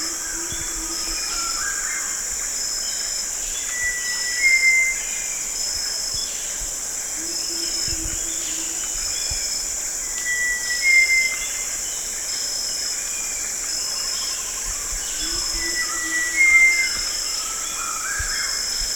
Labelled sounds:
Bornean Wren-Babbler (Ptilocichla leucogrammica)
- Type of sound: song